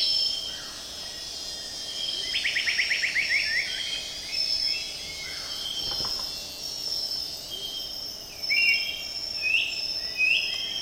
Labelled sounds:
Lawrence's Thrush (Turdus lawrencii)